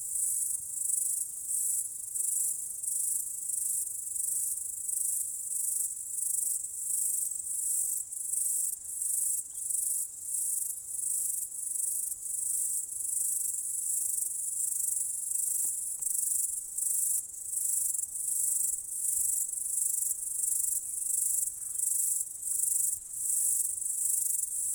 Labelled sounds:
Calabrian Green Bush-cricket (Tettigonia silana)
- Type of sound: calling song